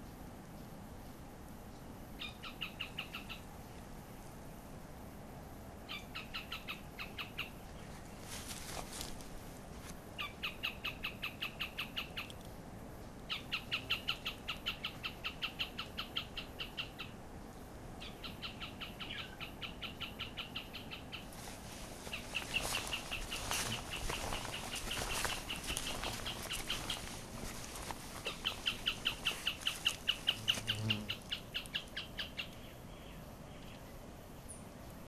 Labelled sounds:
Bolivian Tapaculo (Scytalopus bolivianus)
- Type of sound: Song